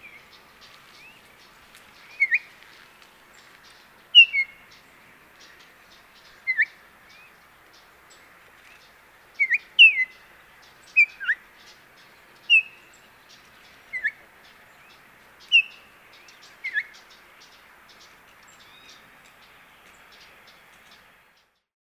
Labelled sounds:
Altamira Oriole (Icterus gularis)
- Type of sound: call